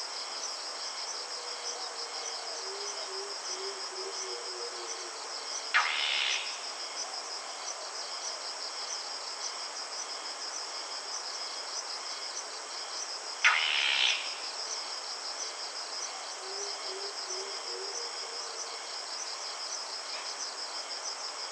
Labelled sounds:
Purple-winged Roller (Coracias temminckii)
- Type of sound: call